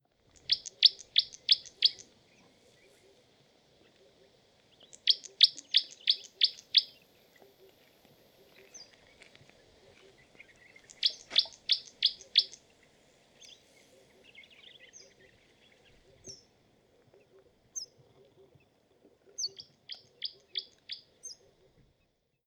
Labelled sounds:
Green-backed Camaroptera (Camaroptera brachyura)
- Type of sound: song
- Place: St. Lucia Park, South Africa
- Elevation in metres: 40
- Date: 2017-03-07 11:28
- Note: What are the "sib"-calls at the end of the recording?